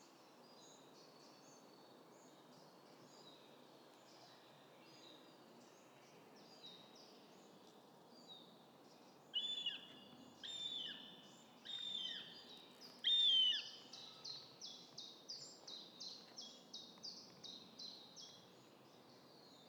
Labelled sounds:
Northern Goshawk (Accipiter gentilis)
- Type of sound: begging call